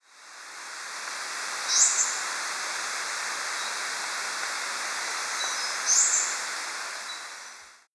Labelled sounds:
Yellow-rumped Flowerpecker (Prionochilus xanthopygius)
- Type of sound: call
- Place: Kubah National Park, nr Park HQ, Sarawak, Malaysia
- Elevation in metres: 180
- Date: 2018-06-23 07:32